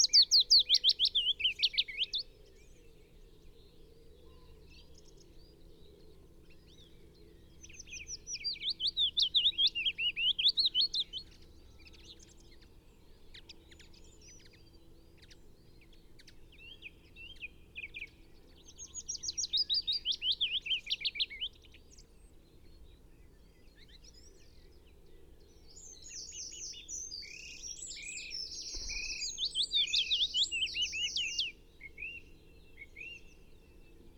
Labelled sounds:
Willow Warbler (Phylloscopus trochilus)
- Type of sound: song